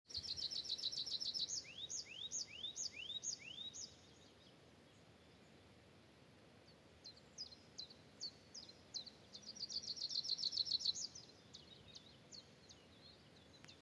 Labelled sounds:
Tree Pipit (Anthus trivialis)
- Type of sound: flight call, song
- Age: adult
- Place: Sila National Park, Province of Cosenza, Calabria, Italy
- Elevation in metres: 1600
- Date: 2023-06-05 10:14
- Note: B.d.-1°s